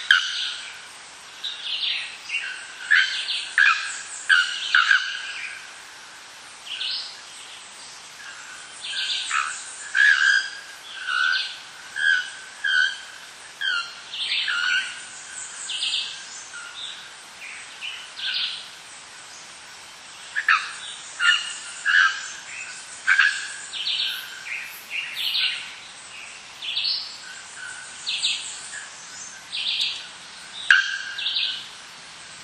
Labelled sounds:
Bare-throated Bellbird (Procnias nudicollis)